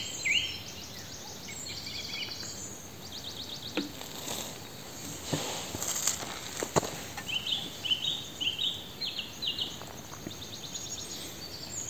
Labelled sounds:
Song Thrush (Turdus philomelos)
- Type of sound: song